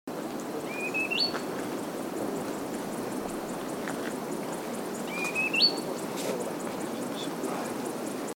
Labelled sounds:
Peruvian Tyrannulet (Zimmerius viridiflavus)
- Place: Paty Trail, Huanuco, Peru